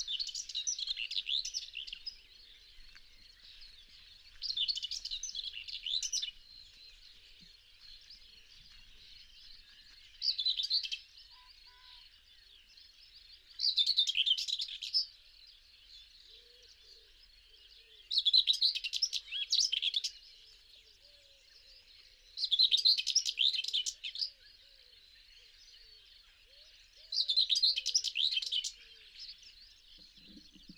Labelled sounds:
Common Whitethroat (Curruca communis)
- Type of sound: song